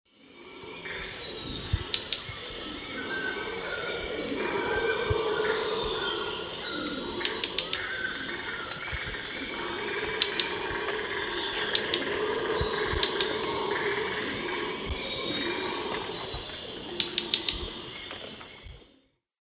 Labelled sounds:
Green-and-rufous Kingfisher (Chloroceryle inda)
- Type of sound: call
- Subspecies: inda
- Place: Sucumbíos: 'Sacha Lodge', n bank Río Napo, Ecuador
- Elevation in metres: 220
- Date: 2003-04-08 06:35